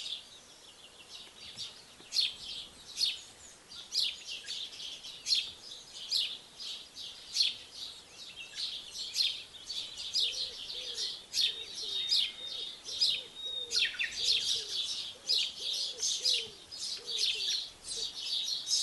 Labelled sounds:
House Sparrow (Passer domesticus)